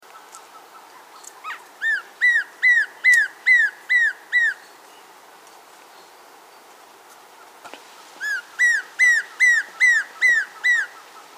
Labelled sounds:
White-bearded Antshrike (Biatas nigropectus)
- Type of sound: song
- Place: Intervales State Park. Carmo road, Brazil
- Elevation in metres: 900
- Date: 2002-08-13 12:07